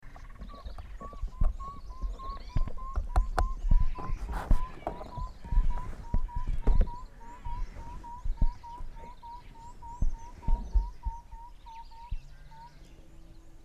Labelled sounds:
Vieillot's Barbet (Lybius vieilloti)
- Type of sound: song
- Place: Tchede, Mayo-Danay, Extreme North, Cameroon
- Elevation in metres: 320
- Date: 1997-11-20 07:30
- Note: Duet, not high fidelity